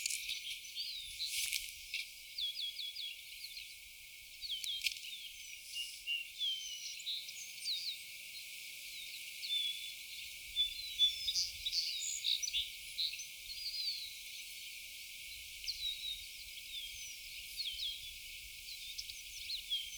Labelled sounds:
Lesser Goldfinch (Spinus psaltria)
- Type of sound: song
- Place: Sweetwater Wetlands, Pima County, Arizona, United States
- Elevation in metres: 700
- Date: 2017-02-22 17:30
- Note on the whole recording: With Song Sparrow in the background. The day was sunny and warm. Wetlands, with underbrush and large trees such as cottonwoods, mesquite, etc